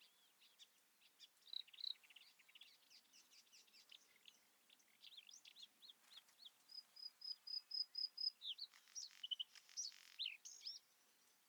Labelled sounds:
Bluethroat (Luscinia svecica)
- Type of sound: song